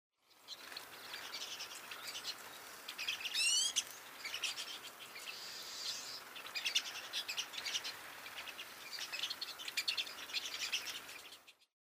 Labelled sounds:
Pine Siskin (Spinus pinus)
- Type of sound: call
- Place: Davis Mountains State Park, Jeff Davis Co, Texas, United States
- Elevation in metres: 1500
- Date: 2012-04-04 15:26